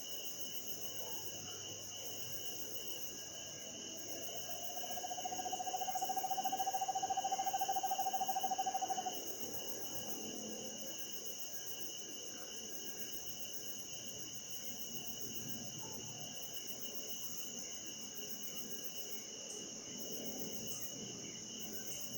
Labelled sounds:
Black-capped Screech Owl (Megascops atricapilla)
- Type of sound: song
- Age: adult
- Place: Morro do Perí, Armação, Florianópolis, Santa Catarina, Brazil
- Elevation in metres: 40
- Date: 2020-01-05 21:00
- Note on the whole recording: Individuo vocalizando en estrato medio, borde de selva Atlántica, parte superior conservada y parte inferior antropizada